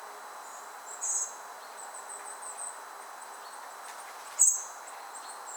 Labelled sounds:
Common Blackbird (Turdus merula)
- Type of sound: flight call, nocturnal flight call
- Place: Hov, Uppsala, Uppsala län, Sweden
- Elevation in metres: 30
- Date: 2021-09-20 06:06